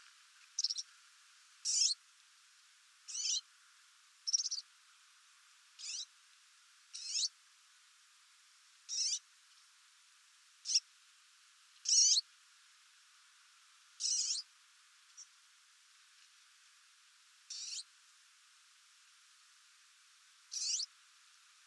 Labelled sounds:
European Serin (Serinus serinus)
- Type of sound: call
- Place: Saint-Martin-de-Crau, Bouches-du-Rhône, Provence-Alpes-Côte d'Azur, France
- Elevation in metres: 20
- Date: 2018-11-19 15:00